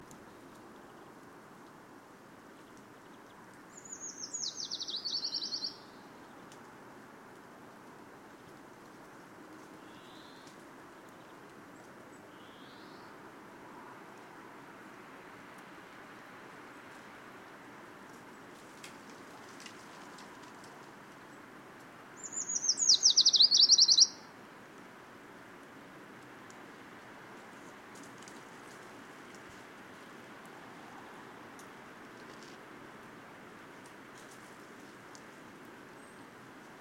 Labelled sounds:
Eurasian Treecreeper (Certhia familiaris)
- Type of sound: song
- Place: Hansmyra, Norway
- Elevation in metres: 70
- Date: 2012-04-12 14:30
- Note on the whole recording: Telinga stereo H4n Spruce forest